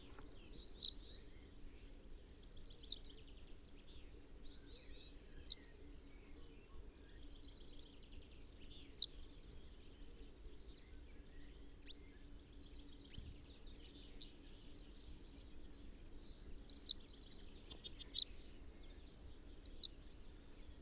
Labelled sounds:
Western Yellow Wagtail (Motacilla flava)
- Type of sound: call, flight call
- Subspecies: flavissima
- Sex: male
- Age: adult
- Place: Ryedale District (near Helperthorpe), North Yorkshire, England, United Kingdom
- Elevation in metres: 80
- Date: 2020-04-26 07:22
- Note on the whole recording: Yellow wagtail call ... dpa 4060s in parabolic on tripod to MixPre3 ... not edited ... background noise